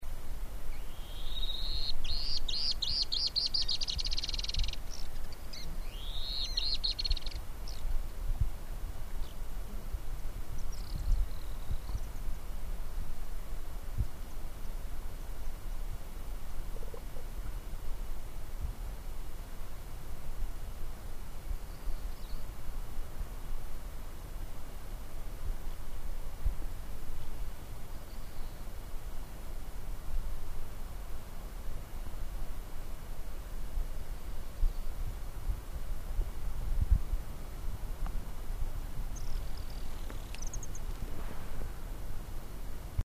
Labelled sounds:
Junin Canastero (Asthenes virgata)
- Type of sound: song
- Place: Runatullo (along a road to Satipo), Junin, Peru
- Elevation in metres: 4100
- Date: 2008-05-03 08:00
- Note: same bird as in XC20671